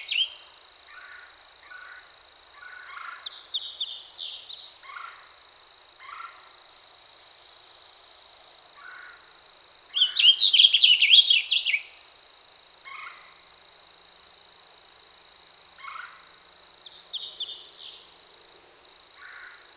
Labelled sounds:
Blue Grosbeak (Passerina caerulea)
- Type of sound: song